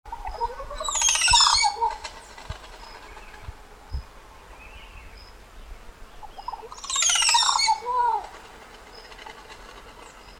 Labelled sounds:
Crested Oropendola (Psarocolius decumanus)
- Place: Patrocínio, Minas Gerais State, Brazil
- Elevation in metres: 950
- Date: 2011-05-28 10:30